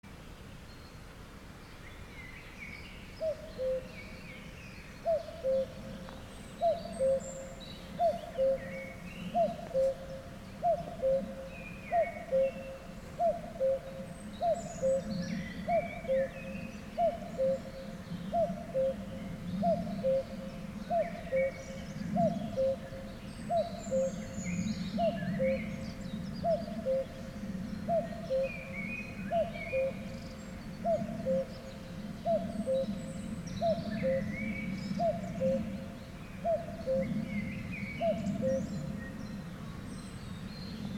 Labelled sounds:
Common Cuckoo (Cuculus canorus)
- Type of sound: song
- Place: Cheboksarskiy Rayon, Chuvashia, Russian Federation
- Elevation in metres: 100
- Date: 2019-05-29 05:00